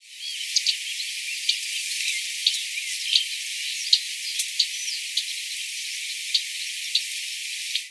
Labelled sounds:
Bearded Reedling (Panurus biarmicus)
- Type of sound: call
- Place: Speicherkoog, Elpersbüttel, Dithmarschen, Schleswig-Holstein, Germany
- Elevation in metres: 0
- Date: 2005-06-16